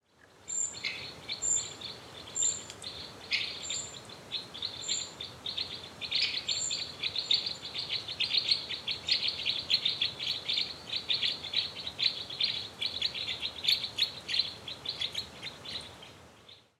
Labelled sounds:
Red Crossbill (Loxia curvirostra)
- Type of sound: flight call, song
- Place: Norum, Robertsfors Ö, Robertsfors Municipality, Västerbottens län, Sweden
- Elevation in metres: 0
- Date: 2023-10-17 14:00